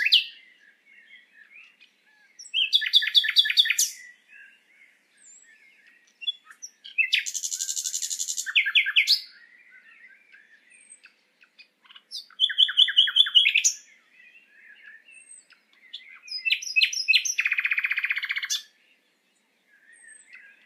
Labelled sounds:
Common Nightingale (Luscinia megarhynchos)
- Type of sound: song